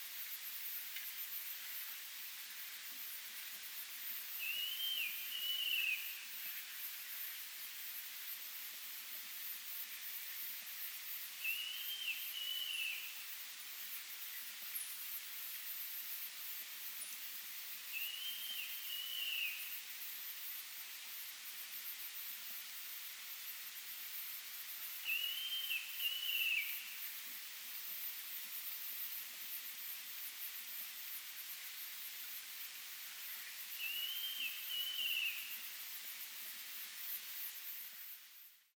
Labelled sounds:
Montane Nightjar (Caprimulgus poliocephalus)
- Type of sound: song